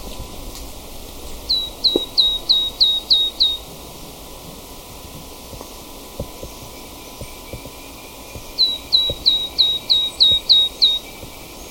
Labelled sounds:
Green-backed Tit (Parus monticolus)
- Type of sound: call
- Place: Longcanggou, Yingjing, Sichuan, China
- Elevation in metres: 1800
- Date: 2015-06-10 09:00